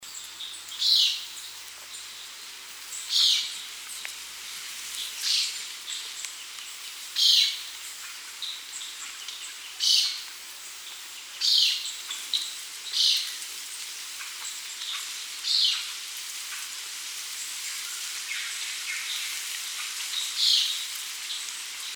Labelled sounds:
Black-capped Foliage-gleaner (Philydor atricapillus)
- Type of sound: call
- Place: Paratí. Patrimônio, Brazil
- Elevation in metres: 50
- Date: 2001-09-24 09:10